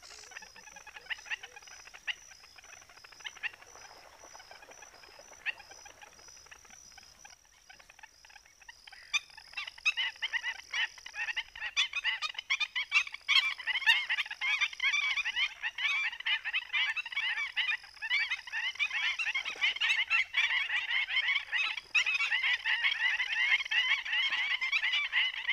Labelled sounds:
Black-winged Stilt (Himantopus himantopus)